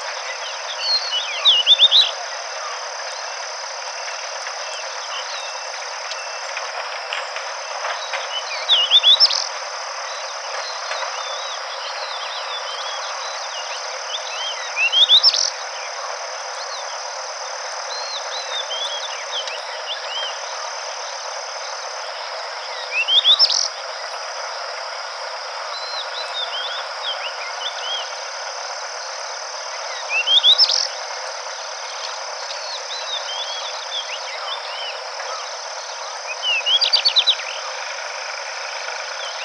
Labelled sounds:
Jerdon's Bush Chat (Saxicola jerdoni)
- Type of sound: song